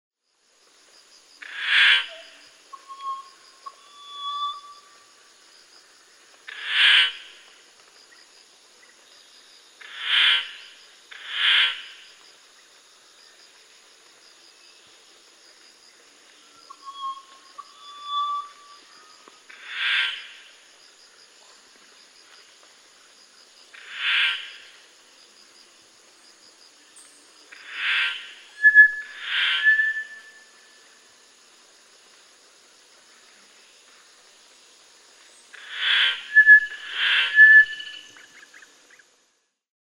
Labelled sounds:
Bornean Black Magpie (Platysmurus aterrimus)
- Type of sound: call
- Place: Kawag Danum, Sabah, Borneo, Malaysia
- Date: 2017-02-16 07:00